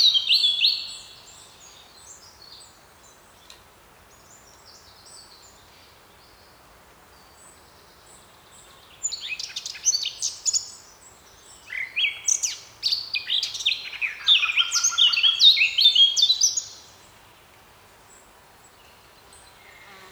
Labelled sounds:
Eurasian Blackcap (Sylvia atricapilla)
- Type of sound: song